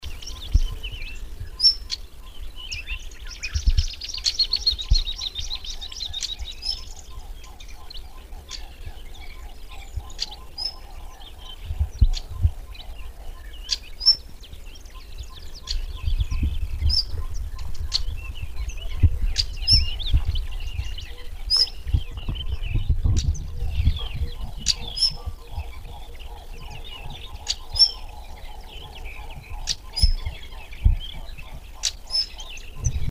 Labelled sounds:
African Stonechat (Saxicola torquatus)
- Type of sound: call
- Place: Udekwa ranger station, Iringa, Tanzania
- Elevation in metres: 1200
- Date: 2011-10-28 06:56